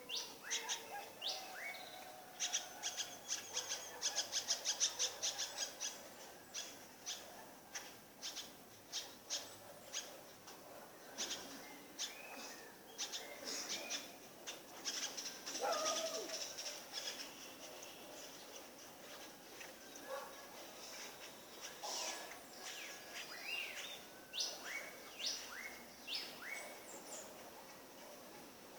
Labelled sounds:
Melodious Blackbird (Dives dives)
- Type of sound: call